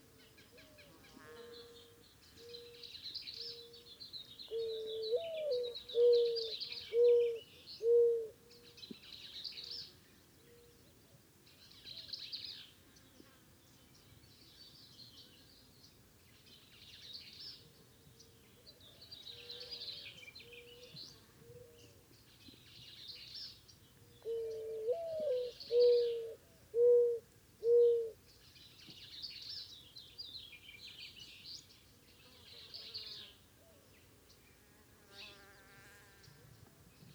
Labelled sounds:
Mourning Dove (Zenaida macroura)
- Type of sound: song